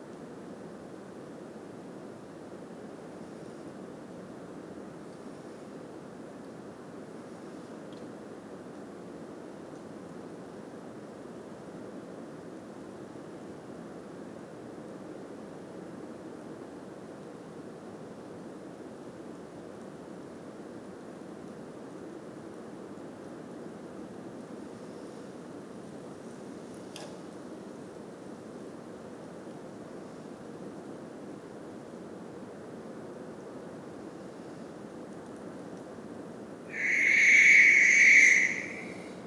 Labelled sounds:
Western Barn Owl (Tyto alba)